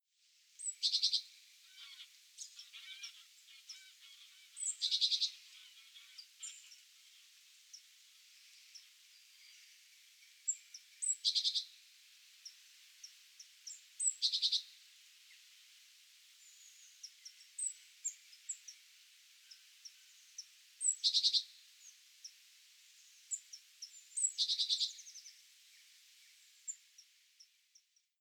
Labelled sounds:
Great Tit (Parus major)
- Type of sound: call
- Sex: male
- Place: Arnhem, Arnhem, Gelderland, Netherlands
- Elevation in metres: 10
- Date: 2016-12-11 09:16
- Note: Sounds a bit "metallic" somehow. Animal was quite pale on breast and head. Don't know if this is a completely normal call or if it is a (Geographical?) variaton